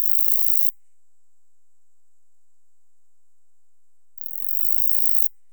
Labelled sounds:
Greek Predatory Bush-cricket (Saga hellenica)
- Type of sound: calling song
- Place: Epirus, S of Aggelon Katafigi, 2-3 km NW Aspraggeli 14.VII.2023 loc 2, Greece
- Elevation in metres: 950
- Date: 2023-07-21 19:22